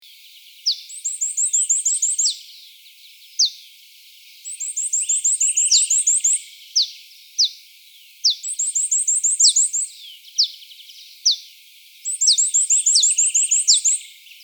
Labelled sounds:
Fawn-breasted Tanager (Pipraeidea melanonota)
- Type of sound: song
- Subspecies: venezuelensis
- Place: Parque La Florida, Bogota, Colombia
- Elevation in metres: 2600
- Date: 2008-07-14 09:30
- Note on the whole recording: heavy urban noise filtered out